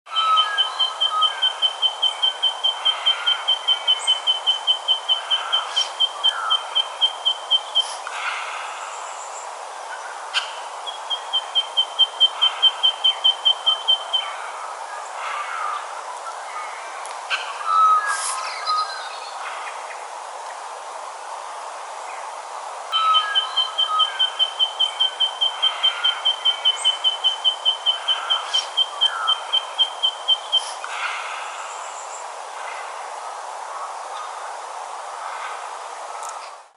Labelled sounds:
Eastern Yellow Robin (Eopsaltria australis)
- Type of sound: call
- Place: Churchill National Park, Lysterfield, Victoria, Australia
- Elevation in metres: 80
- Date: 2015-08-04 09:30